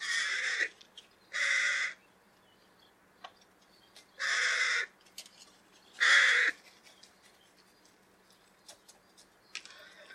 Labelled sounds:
Hooded Crow (Corvus cornix)